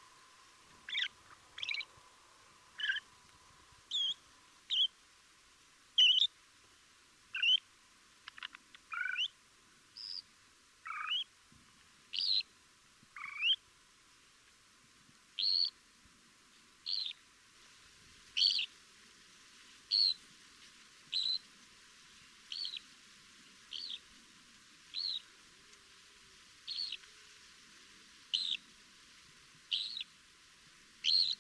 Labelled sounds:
Great Grey Shrike (Lanius excubitor)
- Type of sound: song